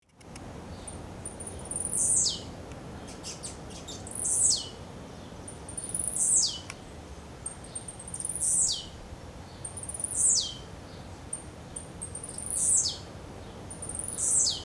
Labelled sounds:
Blue-black Grassquit (Volatinia jacarina)
- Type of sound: song
- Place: Pontal do Paraná, Paraná, Brazil
- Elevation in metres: 0
- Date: 2015-12-08 11:00